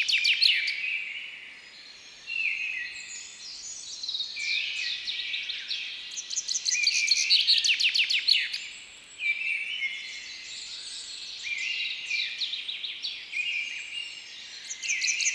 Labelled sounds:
Common Chaffinch (Fringilla coelebs)
- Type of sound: song